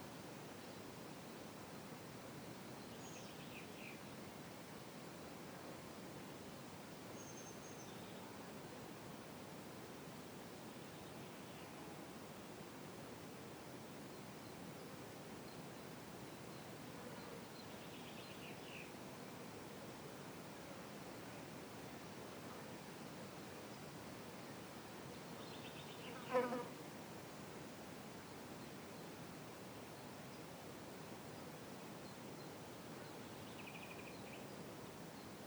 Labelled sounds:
Eurasian Blackcap (Sylvia atricapilla)